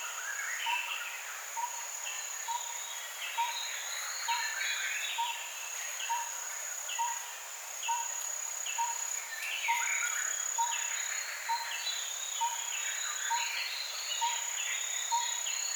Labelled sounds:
Red-rumped Tinkerbird (Pogoniulus atroflavus)
- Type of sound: call